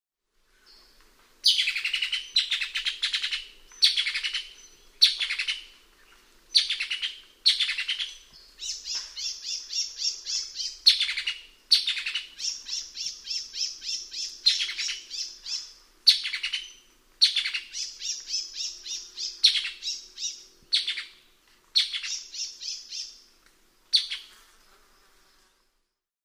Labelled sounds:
Black-throated Shrike-Tanager (Lanio aurantius)
- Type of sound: call
- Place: PN Tikal, Petén, Guatemala
- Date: 2024-02-19 17:00